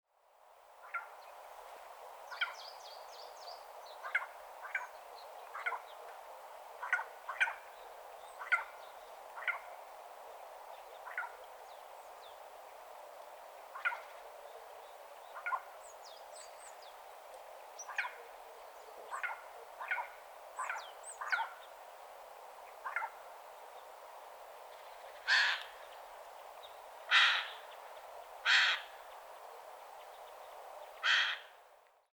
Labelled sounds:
Eurasian Jay (Garrulus glandarius)
- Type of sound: quiet call
- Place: Gmina Lipowiec Kościelny, Mława County, Masovian Voivodeship, Poland
- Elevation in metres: 160
- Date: 2014-02-04 11:00